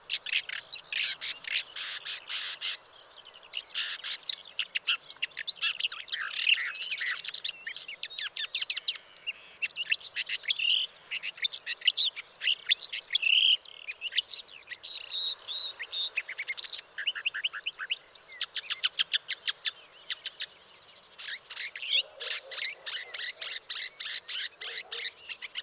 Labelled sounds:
Woodchat Shrike (Lanius senator)
- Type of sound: song